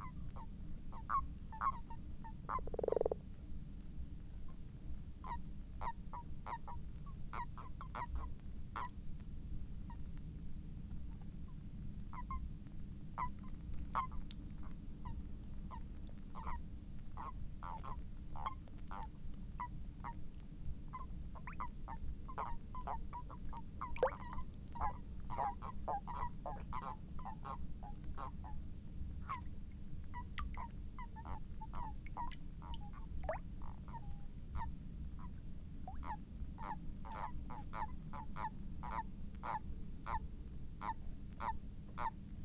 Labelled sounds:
Common Toad (Bufo bufo)
- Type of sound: advertisement call